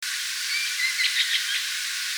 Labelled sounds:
Wied's Tyrant-Manakin (Neopelma aurifrons)
- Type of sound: call
- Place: Santa Teresa, Espirito Santo, Brazil
- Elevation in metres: 650
- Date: 2019-09-24 16:30